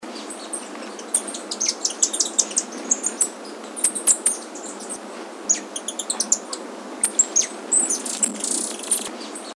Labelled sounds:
Buff-tailed Coronet (Boissonneaua flavescens)
- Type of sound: twitter at feeder
- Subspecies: tinochlora
- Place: Pichincha: Tandayapa ridge 3 km SSW Tandayapa, Ecuador
- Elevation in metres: 2200
- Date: 1999-12-20